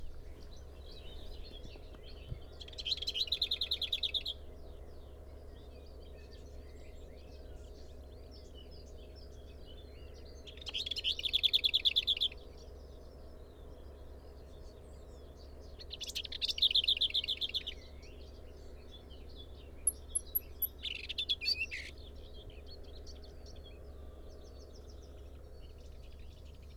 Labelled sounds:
Lesser Whitethroat (Curruca curruca)
- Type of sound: song
- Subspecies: curruca
- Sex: male
- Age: adult
- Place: Ryedale District (near Weaverthorpe), North Yorkshire, England, United Kingdom
- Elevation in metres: 90
- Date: 2022-04-29 07:29